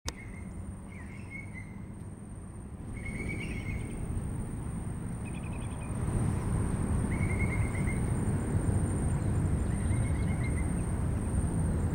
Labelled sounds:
Eurasian Whimbrel (Numenius phaeopus)
- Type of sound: call
- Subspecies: variegatus
- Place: Pedungan, Kota Denpasar, Bali, Indonesia
- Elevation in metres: 0
- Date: 2017-03-05 09:00
- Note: In mangrove